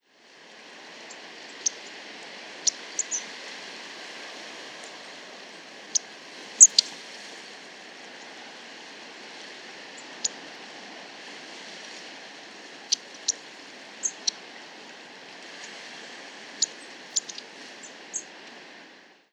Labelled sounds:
Long-tailed Tit (Aegithalos caudatus)
- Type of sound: call
- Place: Tavasten, Umeå Municipality, Västerbottens län, Sweden
- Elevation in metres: 10
- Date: 2021-10-28 11:00